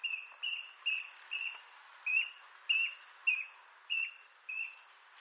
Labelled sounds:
Plain-breasted Hawk (Accipiter ventralis)
- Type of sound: call
- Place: Cebolletas, Sierra Nevada de Santa Marta, Ciénaga, Magdalena, Colombia
- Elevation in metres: 1800
- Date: 2016-12-16 08:30